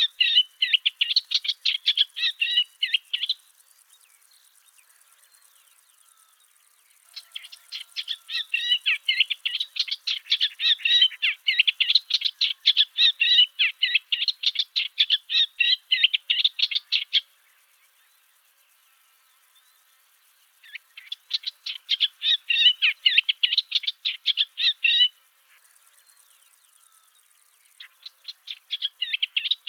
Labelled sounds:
Eastern Olivaceous Warbler (Iduna pallida)
- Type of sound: song